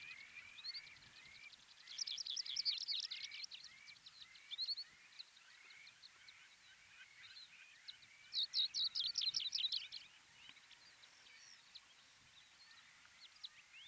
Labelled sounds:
Red-capped Lark (Calandrella cinerea)